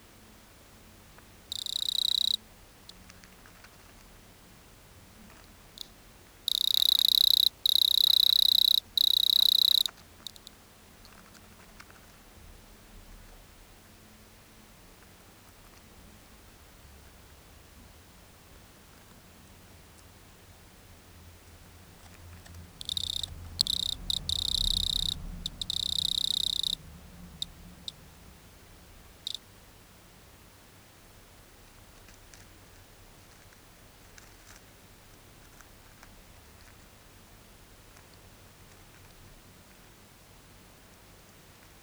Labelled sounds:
Wood Cricket (Nemobius sylvestris)
- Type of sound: courtship song